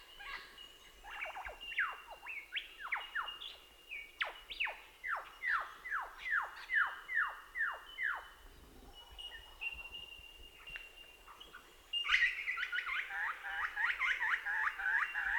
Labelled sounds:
Superb Lyrebird (Menura novaehollandiae)
- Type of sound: song